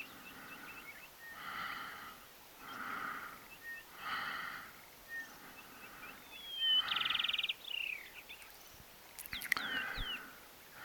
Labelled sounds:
African Rock Pipit (Anthus crenatus)
- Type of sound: song